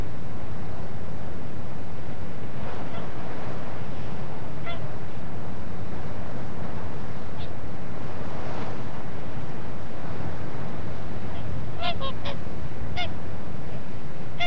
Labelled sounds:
Whooper Swan (Cygnus cygnus)
- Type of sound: flight call
- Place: Carne, Wexford, County Wexford, Ireland
- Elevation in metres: 0
- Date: 2022-11-05 07:30